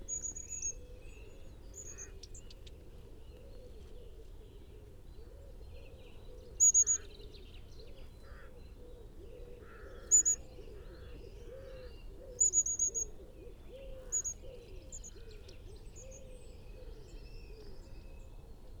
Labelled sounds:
Long-tailed Tit (Aegithalos caudatus)
- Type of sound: call
- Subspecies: rosaceus
- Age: adult
- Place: Ryedale District (near Helperthorpe), North Yorkshire, England, United Kingdom
- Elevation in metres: 80
- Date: 2023-02-06 06:36
- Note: Long-tailed tit call ... not edited ... background noise